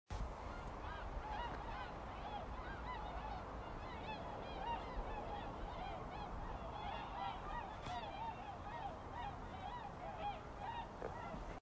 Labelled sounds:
Tundra Swan (Cygnus columbianus)
- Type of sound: flight call
- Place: Vasagatan 22, Värnamo, Sweden
- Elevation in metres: 170
- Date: 2023-03-23 21:10
- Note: Calls from a flock migrating east over my house. Barely visible from the street lights. Estimated about 50 birds